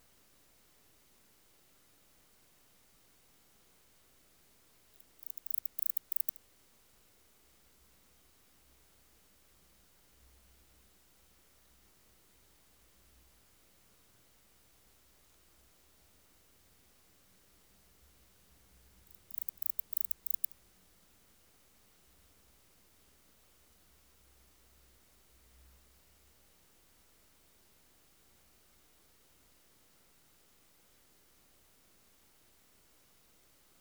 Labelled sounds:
Balkan Saw Bush-cricket (Barbitistes yersini)
- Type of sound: calling song